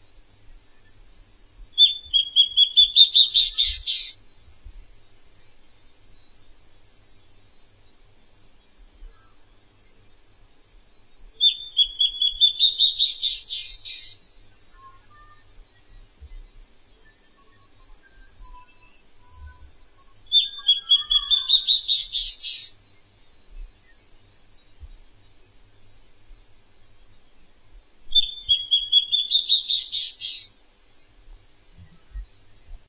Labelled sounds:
Guianan Warbling Antbird (Hypocnemis cantator)